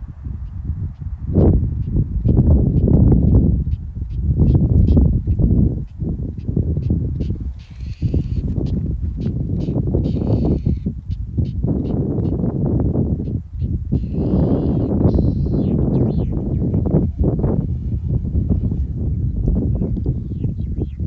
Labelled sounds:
Latham's Snipe (Gallinago hardwickii)